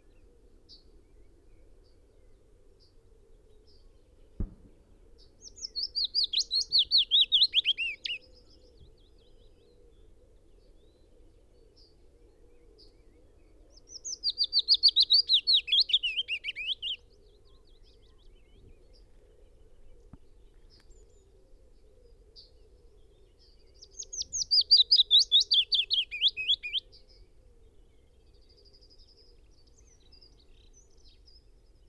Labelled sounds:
Willow Warbler (Phylloscopus trochilus)
- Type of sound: song